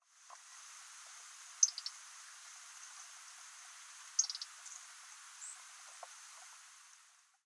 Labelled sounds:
Yellowhammer (Emberiza citrinella)
- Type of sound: call
- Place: Landsort, Nynäshamn Municipality, Stockholms län, Sweden
- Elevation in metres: 10
- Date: 2021-09-15 09:30